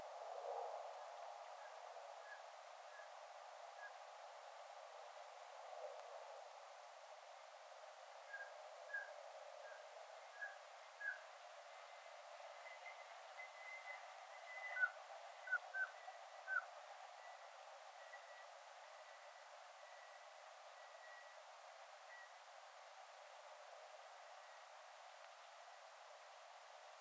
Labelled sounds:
Common Scoter (Melanitta nigra)
- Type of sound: nocturnal flight call
- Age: adult
- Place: Scaldwell, Northamptonshire, United Kingdom
- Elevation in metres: 110
- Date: 2021-03-19 03:09
- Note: Zoom H1 and parabolic